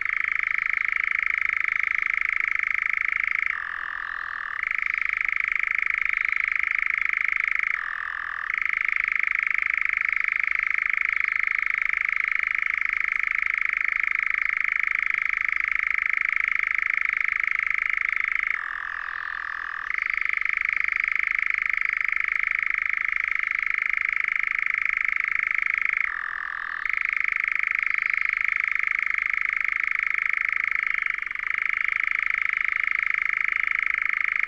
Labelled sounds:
European Nightjar (Caprimulgus europaeus)
- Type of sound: song